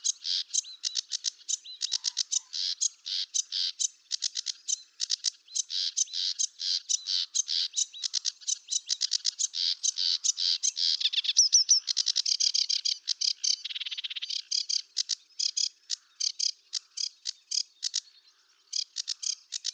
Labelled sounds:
Sedge Warbler (Acrocephalus schoenobaenus)
- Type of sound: song